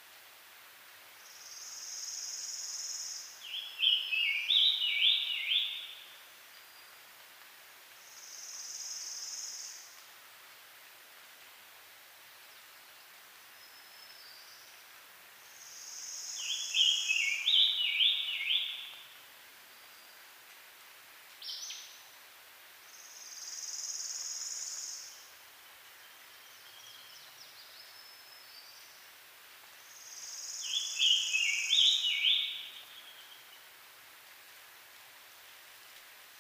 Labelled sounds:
Scarlet Tanager (Piranga olivacea)